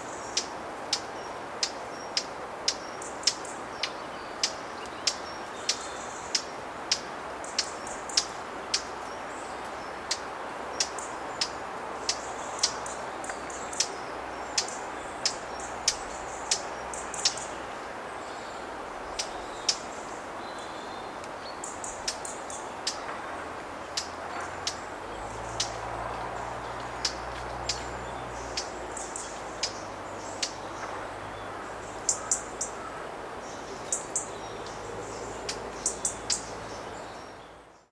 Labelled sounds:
Eurasian Blackcap (Sylvia atricapilla)